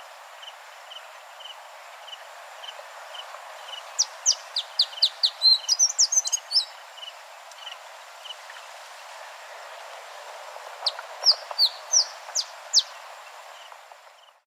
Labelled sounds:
Marico Sunbird (Cinnyris mariquensis)
- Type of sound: song